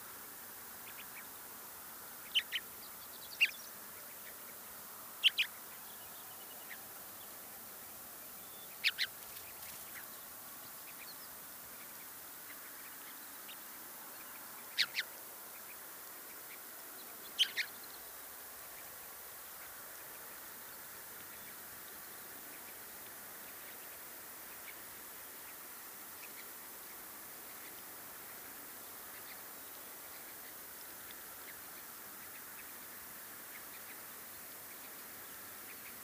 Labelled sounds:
Black Rosy Finch (Leucosticte atrata)
- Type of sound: call, flight call
- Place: Beartooth Pass area, Carbon County, Montana, United States
- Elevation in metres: 3100
- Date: 2015-06-03 09:41
- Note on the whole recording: one at close range, more in the distance, flight at end alpine tundra